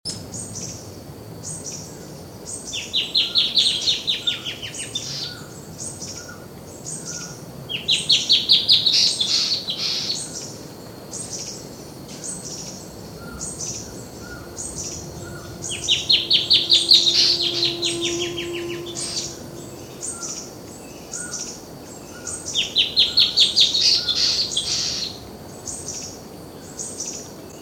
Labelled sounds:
East Andean Antbird (Drymophila caudata)
- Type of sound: song
- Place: PNN Picachos, río Pato cuenca alta, Colombia
- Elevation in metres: 1300
- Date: 1997-11-01